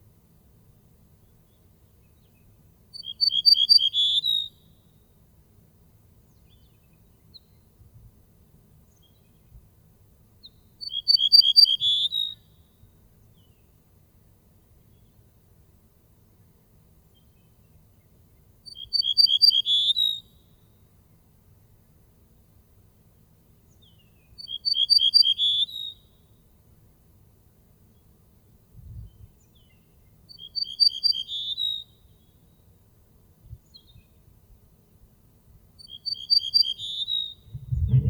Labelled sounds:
Ortolan Bunting (Emberiza hortulana)
- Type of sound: song